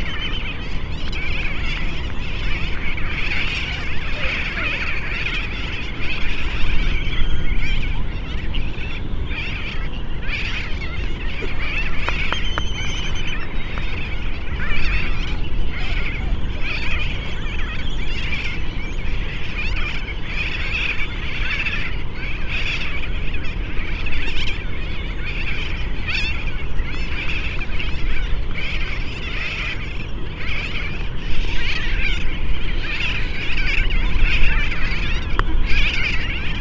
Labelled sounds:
Sooty Tern (Onychoprion fuscatus)
- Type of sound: flight call